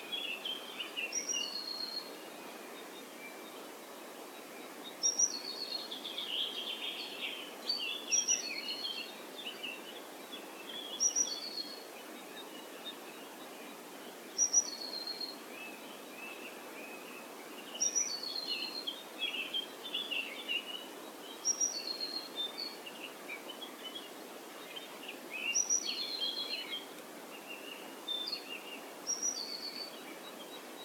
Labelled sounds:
Eurasian Blue Tit (Cyanistes caeruleus)